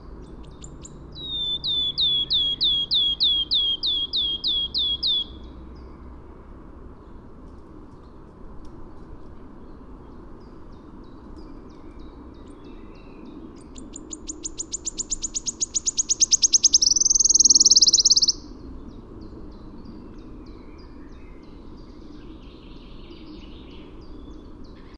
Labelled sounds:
Wood Warbler (Phylloscopus sibilatrix)
- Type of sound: song